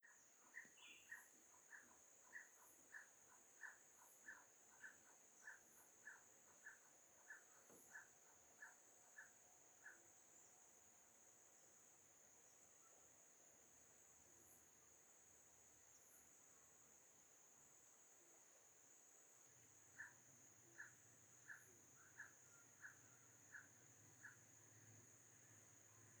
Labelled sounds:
Rufous-bellied Kookaburra (Dacelo gaudichaud)
- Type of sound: call, duet
- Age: adult
- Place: Lumi, Aitape-Lumi District, Sandaun Province, Papua New Guinea
- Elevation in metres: 500
- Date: 2023-07-09 09:04
- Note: Garden area